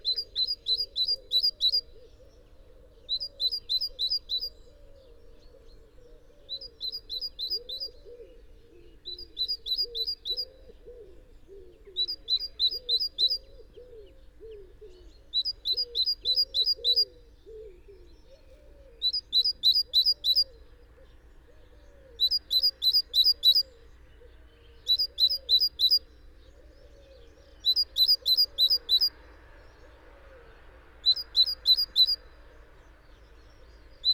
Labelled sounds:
Great Tit (Parus major)
- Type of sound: call